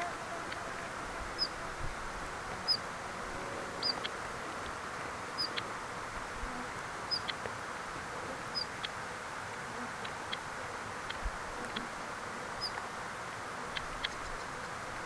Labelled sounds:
Bluethroat (Luscinia svecica)
- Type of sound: alarm call